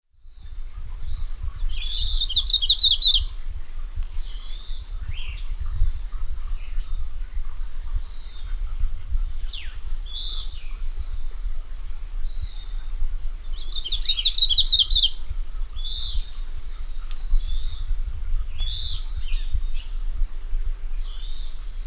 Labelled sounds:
Painted Whitestart (Myioborus pictus)
- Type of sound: song
- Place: Oversite Canyon, Huachuca Mtns, Cochise County, Arizona, United States
- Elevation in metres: 1900
- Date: 2020-08-09 06:54
- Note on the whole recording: Song given while foraging in tall oaks along a stream. Long interval between phrases from 0:46-1:31